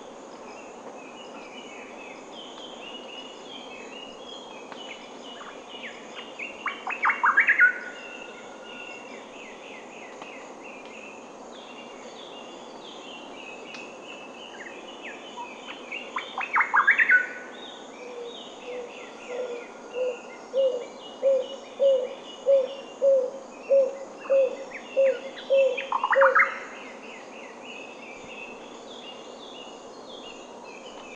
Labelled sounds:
Narina Trogon (Apaloderma narina)
- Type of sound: song